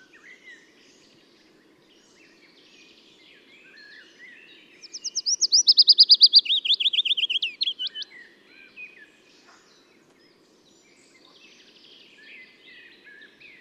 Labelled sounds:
Willow Warbler (Phylloscopus trochilus)
- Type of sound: song